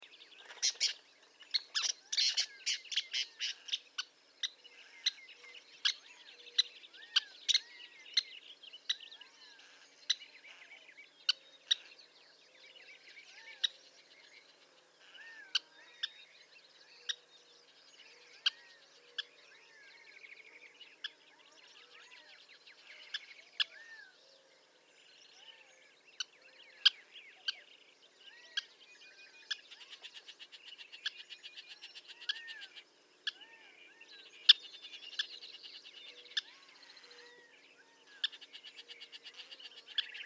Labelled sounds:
Western Kingbird (Tyrannus verticalis)
- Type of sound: call, interaction calls
- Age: adult
- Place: Whitewater Draw WA, near McNeal, Cochise Co, Arizona, United States
- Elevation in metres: 1200
- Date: 2020-05-10 05:09
- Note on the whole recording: dawn calling after brief interactions from branches of a dead, isolated tree; did not seem to be any dawn song this morning